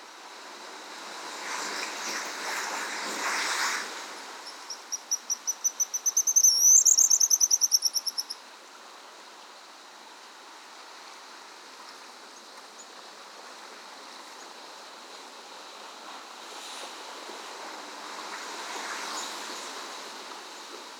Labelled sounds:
Pigeon Guillemot (Cepphus columba)